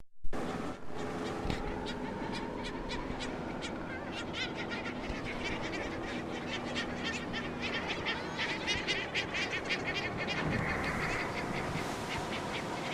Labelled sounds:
Heermann's Gull (Larus heermanni)
- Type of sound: call
- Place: Black Point, Santa Cruz County, California, United States
- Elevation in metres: 10
- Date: 2013-11-02 13:00
- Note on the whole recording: Calls from a sitting flock of over 400 birds, with over 1000 in the general area. Flock sitting on rocky shore, with much wave action. Recorded with a Sennheiser shotgun microphone and a Marantz PMD661 recorder from the UC Santa Cruz Biology Teaching Lab. Recorded as WAV, converted to mp3